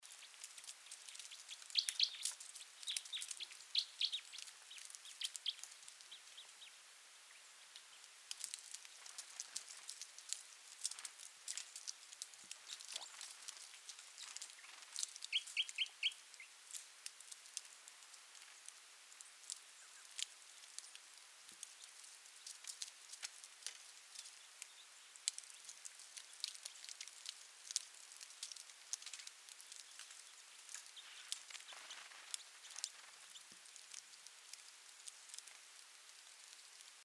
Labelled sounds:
Red Crossbill (Loxia curvirostra)
- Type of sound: flight call
- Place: Barfoot Junction, Chiricahua Mtns, Arizona, United States
- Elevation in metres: 2400
- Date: 2018-01-14 10:24
- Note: brief periods of calling from several directions; overall same birds as prior recordings, but different 'subflocks'; mostly foraging (many sounds of birds opening and dropping Douglas Fir cones); Type 4 and Type 2, some Type 2 very kinked, to the point of looking more like Type 3 (e.g., after 0:06, but the top of the rise looks too rounded and I suspect the long, descending tails are simiply missing); very faint apparent Type 6 after 0:30; four calls after 0:15 puzzle me, the note shape more like Type 6 but the frequency low, more like Type 4; not really sure of Type 6, so did not enter under "Subspecies"; 5th recording of these birds